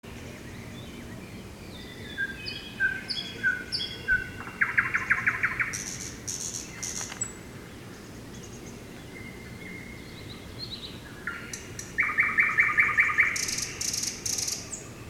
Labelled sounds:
Thrush Nightingale (Luscinia luscinia)
- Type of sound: song
- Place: Kokshamary, Zvenigovsky District, Mari El Republic, Russian Federation
- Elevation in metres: 50
- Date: 2021-05-11 05:30